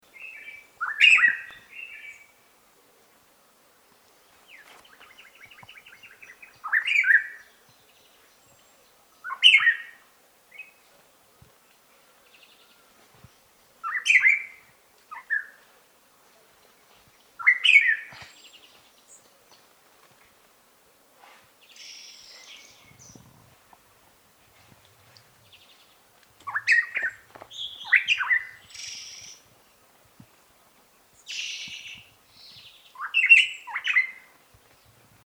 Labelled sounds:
Ethiopian Oriole (Oriolus monacha)
- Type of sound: song
- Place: Harenna Forest, Bale Mnts, Ethiopia
- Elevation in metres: 2400
- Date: 2015-12-15